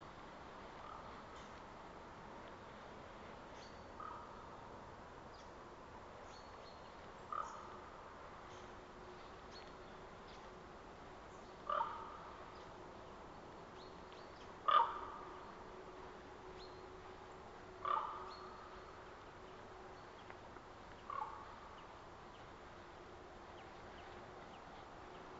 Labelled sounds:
Northern Raven (Corvus corax)
- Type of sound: flight call
- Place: Zvenigovsky District, Mari El Republic, Russian Federation
- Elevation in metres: 60
- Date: 2013-08-24 08:00